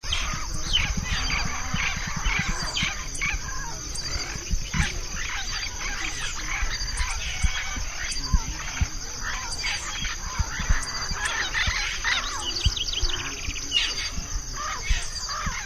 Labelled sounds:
Orange-winged Amazon (Amazona amazonica)
- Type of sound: song
- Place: Puerto Lopez, Rio Humea (meta), Colombia
- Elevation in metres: 100
- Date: 2010-10-11 09:00